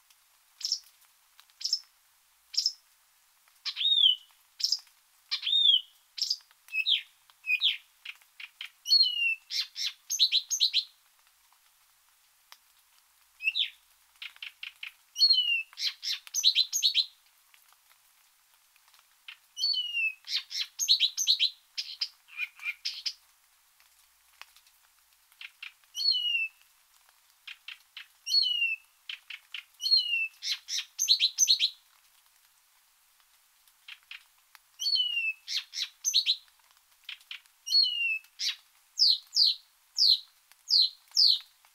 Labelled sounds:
Blyth's Reed Warbler (Acrocephalus dumetorum)